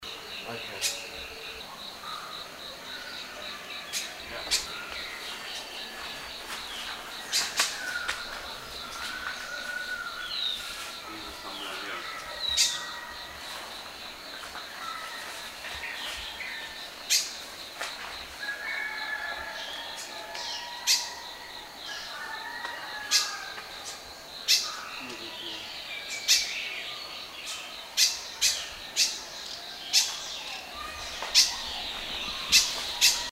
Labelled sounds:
Little Spiderhunter (Arachnothera longirostra)
- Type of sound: call
- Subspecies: longirostra
- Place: Wildgrass Lodge, Golaghat, Assam, India
- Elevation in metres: 90
- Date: 2012-11-24 13:30
- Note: Calling from a vine tangle in one of the trees next to the lodge